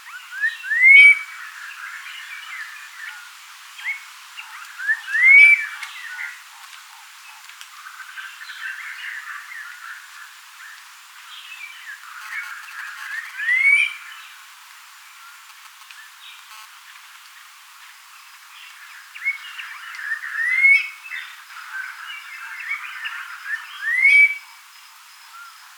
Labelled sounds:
Tanzanian Illadopsis (Illadopsis distans)
- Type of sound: song